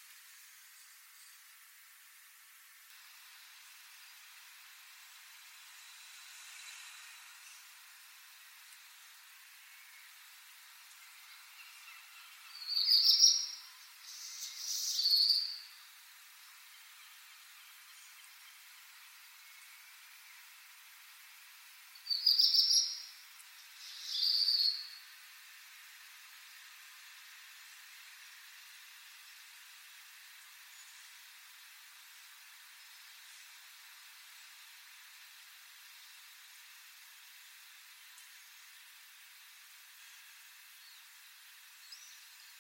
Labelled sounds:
Black Redstart (Phoenicurus ochruros)
- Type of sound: song